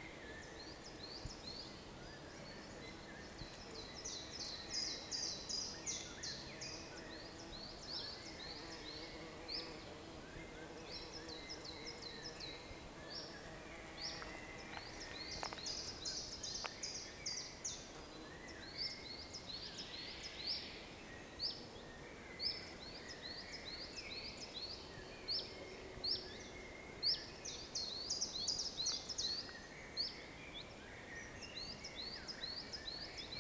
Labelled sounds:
Common Chiffchaff (Phylloscopus collybita)